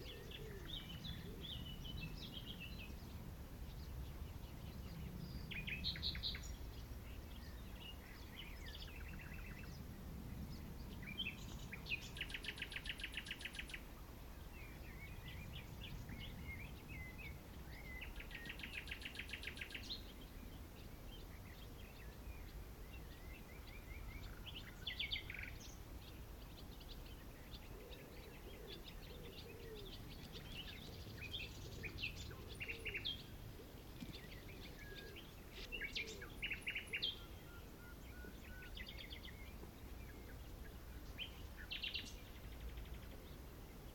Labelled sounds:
Common Nightingale (Luscinia megarhynchos)
- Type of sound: song